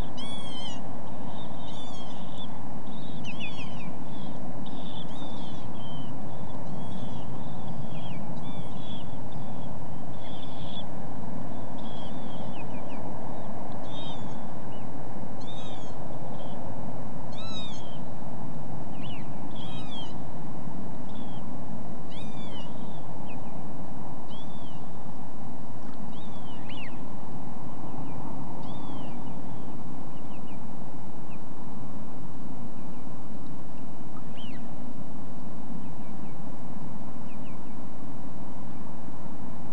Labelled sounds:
Northern Lapwing (Vanellus vanellus)
- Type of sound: nocturnal flight call